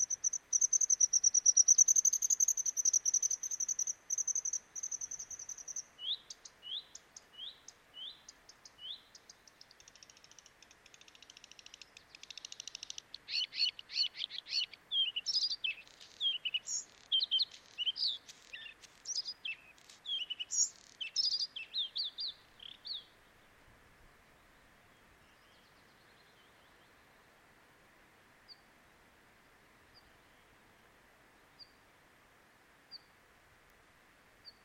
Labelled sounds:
Bluethroat (Luscinia svecica)